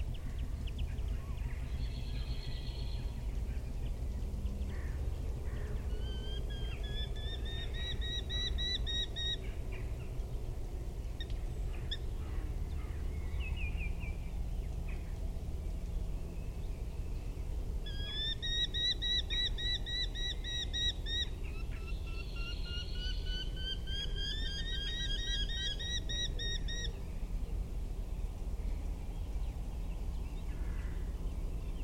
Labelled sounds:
Eurasian Hobby (Falco subbuteo)
- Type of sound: song